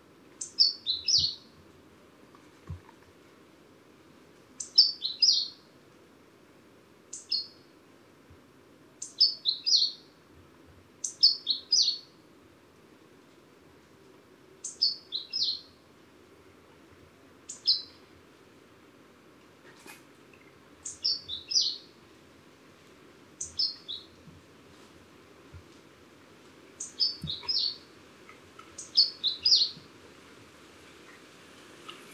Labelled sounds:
Claudia's Leaf Warbler (Phylloscopus claudiae)
- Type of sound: Song and calls